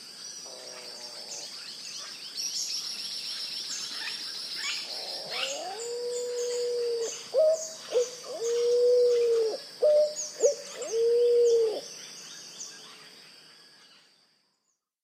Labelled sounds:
Picazuro Pigeon (Patagioenas picazuro)
- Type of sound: call, song
- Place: Reserva Ecológica de Guapi Açu (REGUA), RJ, Brazil
- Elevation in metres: 30
- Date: 2015-10-23 08:30